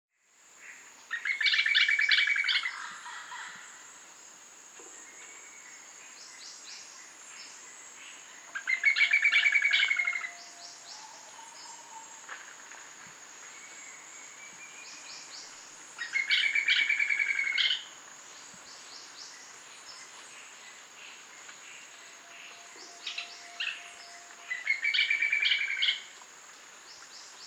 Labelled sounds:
Dusky Antbird (Cercomacroides tyrannina)
- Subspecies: saturatior